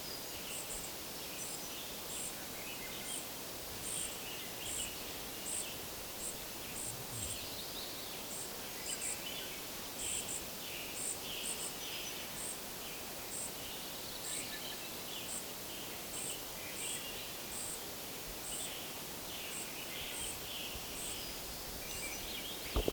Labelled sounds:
Dark-eyed Junco (Junco hyemalis)